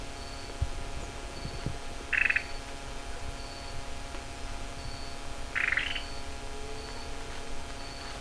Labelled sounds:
Ochre-faced Tody-Flycatcher (Poecilotriccus plumbeiceps)
- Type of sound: call
- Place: Piedade de Caratinga, Minas Gerais, Brazil
- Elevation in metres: 900
- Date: 2017-09-01 07:00